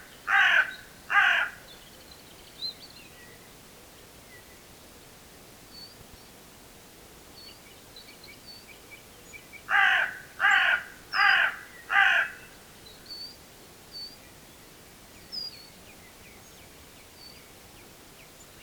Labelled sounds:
Carrion Crow (Corvus corone)
- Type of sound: call